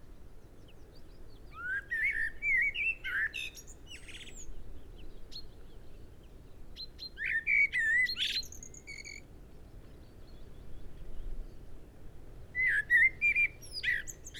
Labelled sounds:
Common Blackbird (Turdus merula)
- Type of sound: song